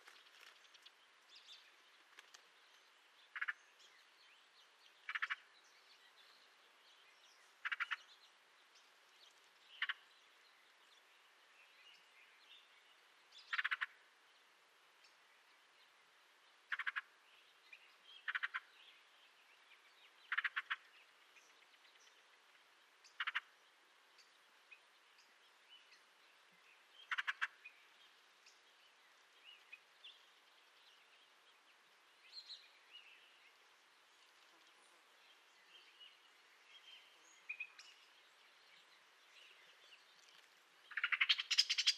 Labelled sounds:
Curve-billed Thrasher (Toxostoma curvirostre)